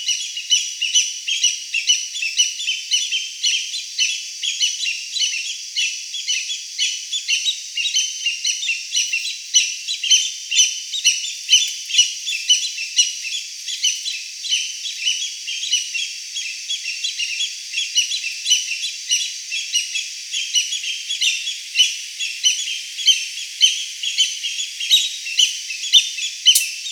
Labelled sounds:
Crowned Hornbill (Lophoceros alboterminatus)
- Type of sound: call